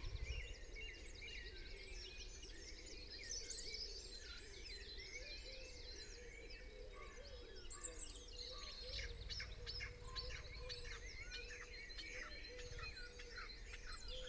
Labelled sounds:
Eurasian Wren (Troglodytes troglodytes)
- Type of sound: song